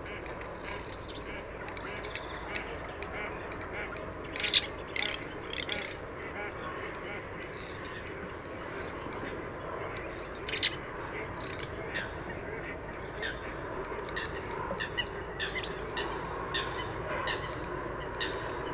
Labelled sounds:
Garganey (Spatula querquedula)
- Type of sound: song